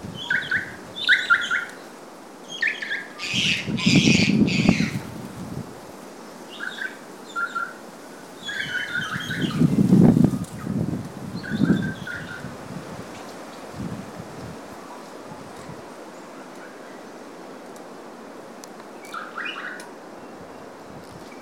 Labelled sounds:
New Zealand Kaka (Nestor meridionalis)